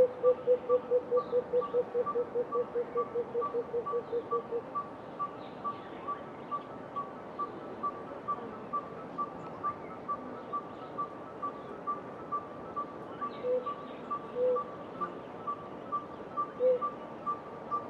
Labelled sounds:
Tambourine Dove (Turtur tympanistria)
- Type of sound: call